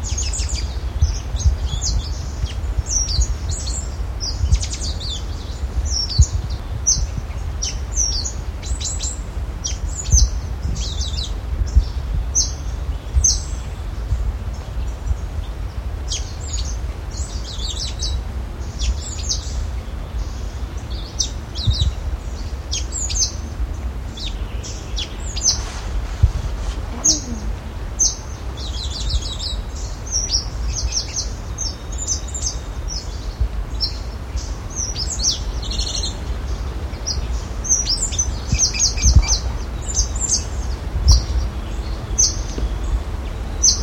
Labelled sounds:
Yellow-bellied Fantail (Chelidorhynx hypoxanthus)